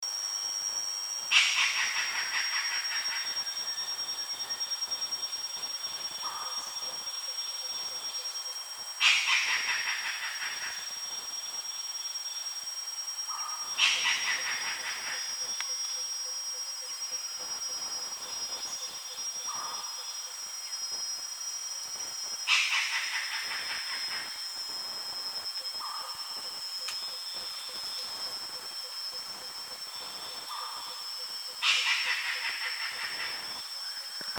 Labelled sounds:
Stork-billed Kingfisher (Pelargopsis capensis)
- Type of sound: song
- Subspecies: cyanopteryx
- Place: Way Kambas NP, Lampung, Sumatra, Indonesia
- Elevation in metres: 30
- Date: 2016-07-14 09:39